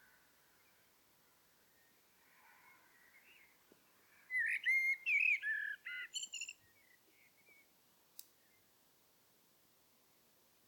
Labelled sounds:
Common Blackbird (Turdus merula)
- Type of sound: song